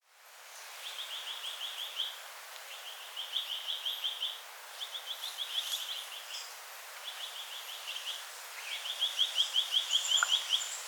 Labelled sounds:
Graceful Honeyeater (Microptilotis gracilis)
- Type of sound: call
- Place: Iron Range NP, Queensland, Australia
- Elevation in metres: 40
- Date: 2013-07-22 16:00
- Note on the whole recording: A feeding flock, containing at least Dusky Myzomela, Yellow-breasted Boatbill, Grey Whistler, and Green-backed Honeyeater. I could not track down the birds that made the continuous 'yeep-yeep-yeep' sound. Thanks to the XC forum, the calls were identified as being of Graceful Honeyeater. Habitat: tropical rainforest. Recording modified slightly: high pass filtering (< 1000 Hz), noise removal, amplifying; some clicks/intervals removed